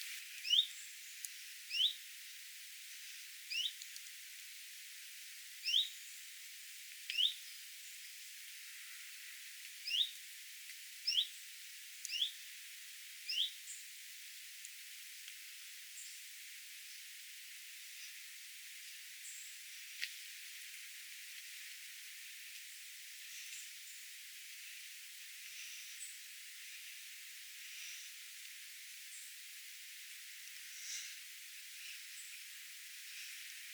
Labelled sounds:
Common Chiffchaff (Phylloscopus collybita)
- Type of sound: call
- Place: BKH -augsburg ..station E1, Germany
- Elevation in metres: 480
- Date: 2016-08-29 07:30